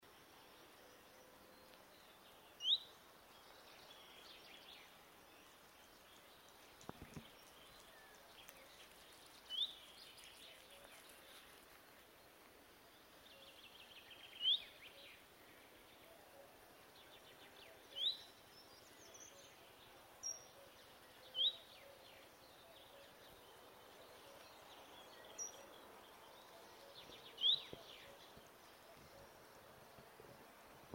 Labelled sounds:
Great Tit (Parus major)
- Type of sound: call
- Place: Sierra de Béjar (near Navalmoral), Salamanca, Castilla y León, Spain
- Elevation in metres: 800
- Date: 2021-05-11 10:00
- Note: Es un camino con arbolado de Fresnos a ambos lados del camino, en una de las partes el arbolado sólo es en el borde del camino, más allá es un campo abierto dedicado al ganado vacuno. Aparte del Carbonero común (Parus major), también se escuchan Pinzón vulgar (Fringilla coelebs), Cuco común (Cuculus canorus) y Agateador europeo (Certhia brachydactyla)